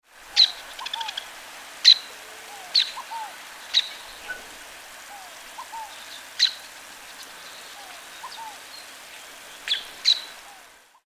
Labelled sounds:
Semipalmated Sandpiper (Calidris pusilla)
- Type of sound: chamado
- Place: Praia da Requenguela, Brazil
- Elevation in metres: 0
- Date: 2019-03-11 13:10